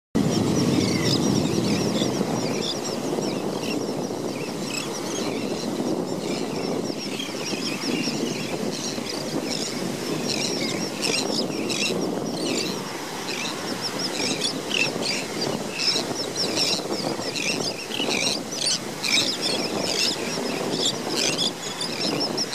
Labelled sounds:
Royal Tern (Thalasseus maximus)
- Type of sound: alarm call
- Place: Coatzacoalcos, Coatzacoalcos Municipality, Veracruz, Mexico
- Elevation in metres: 0
- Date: 2023-09-07 14:05
- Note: A flock about 100 seabirds observed resting in the washing zone in the beach, it was composed by Thalasseus maximus and Thalasseus sandvicensis, sound recorded with a digtal camera Leica DLux-6 on video, later the audio was splited from the video and processed with software Raven Lte